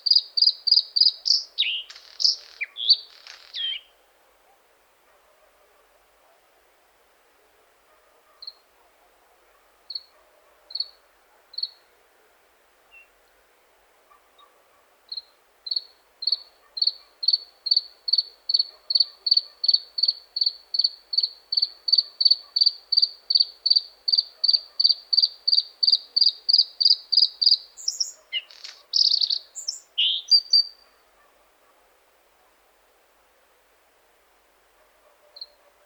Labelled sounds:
Bluethroat (Luscinia svecica)
- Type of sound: song